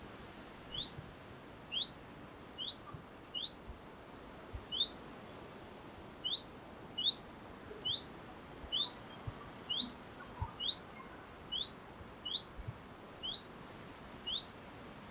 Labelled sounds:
Common Chiffchaff (Phylloscopus collybita)
- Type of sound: call
- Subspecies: collybita
- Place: Easington, East Riding of Yorkshire, England, United Kingdom
- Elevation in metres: 10
- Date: 2020-10-28 15:00